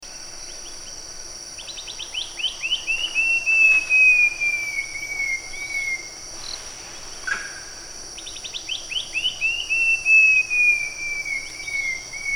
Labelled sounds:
Short-tailed Babbler (Pellorneum malaccense)
- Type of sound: song
- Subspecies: malaccense
- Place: Taman Negara: Merapoh entrance road, Pahang, Malaysia
- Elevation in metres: 180
- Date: 2016-08-22 07:56